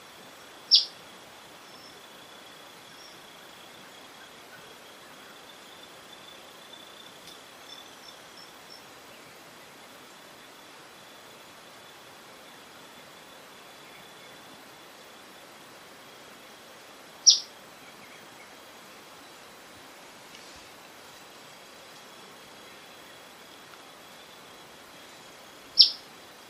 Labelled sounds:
Ash-throated Casiornis (Casiornis fuscus)
- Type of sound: song
- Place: Sítio Pau Preto, Potengi-CE, Ceará, Brazil
- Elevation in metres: 550
- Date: 2019-01-06 15:27